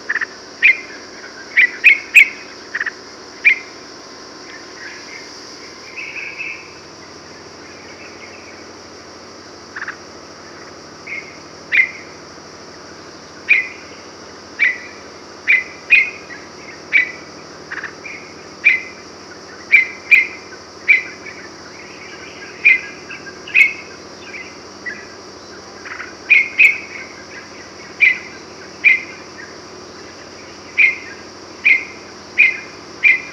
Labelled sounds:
Yellow-vented Bulbul (Pycnonotus goiavier)
- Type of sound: call